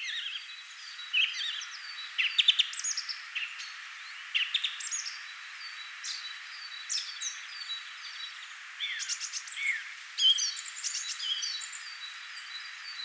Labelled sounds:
Song Thrush (Turdus philomelos)
- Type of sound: song